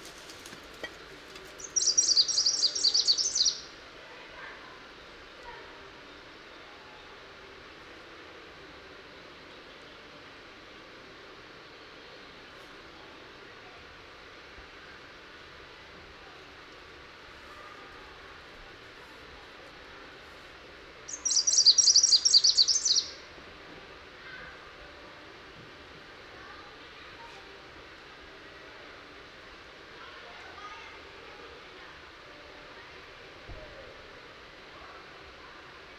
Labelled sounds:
Greenish Warbler (Phylloscopus trochiloides)